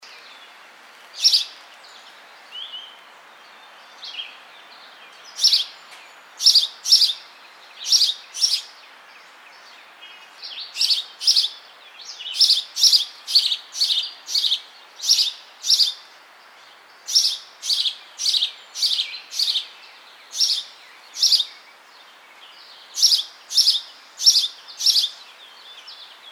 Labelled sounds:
House Sparrow (Passer domesticus)
- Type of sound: song
- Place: W Lancaster, Lancaster Co., Pennsylvania, United States
- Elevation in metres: 90
- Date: 2014-05-20 10:00
- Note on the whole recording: Natural 'advertising song' from a male perched about 4m up by potential nesting hole in a picnic shelter at edge of park by suburban area